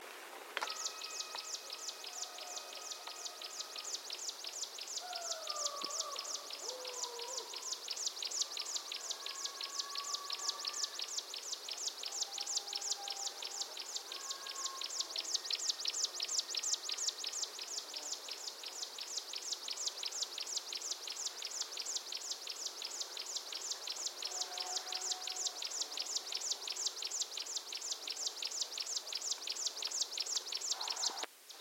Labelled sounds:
Chinese Leaf Warbler (Phylloscopus yunnanensis)
- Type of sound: song
- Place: Dong Xia, about 1 hour from Xining, China
- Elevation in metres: 1
- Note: Previously published on AVoCet as AV4869. Certainty: less than 100%. ID determined by: not specifically indicated; post-hoc ID. GPS: GeoHack. Habitat: area has spruce, warbler was in rather open buckthorn on quite steep slopes. Recorded 22-24 Jun 2005